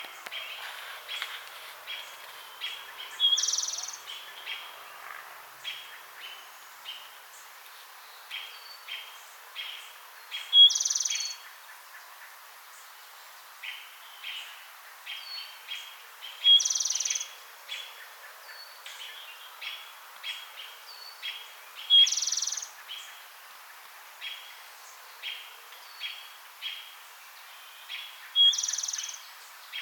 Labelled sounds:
Spotted Towhee (Pipilo maculatus)
- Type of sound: song
- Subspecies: oregonus
- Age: adult
- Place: Swan Lake, Victoria, Vancouver Island, BC, Canada
- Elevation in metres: 10
- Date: 2022-05-17 17:00
- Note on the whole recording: Calls from single individual in dense bushes